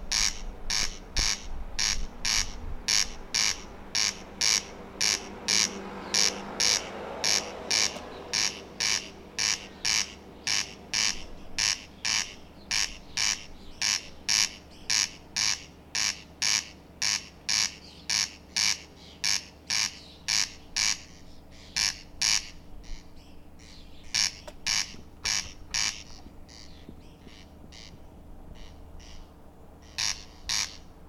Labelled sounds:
Corn Crake (Crex crex)
- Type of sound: call